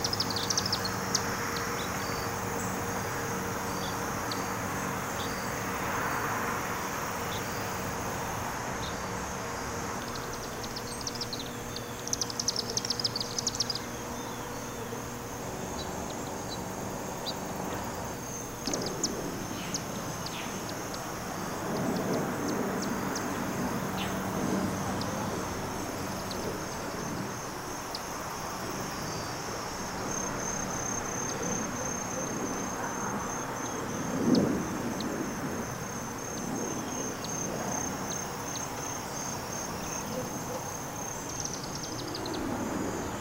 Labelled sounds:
Chimney Swift (Chaetura pelagica)
- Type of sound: call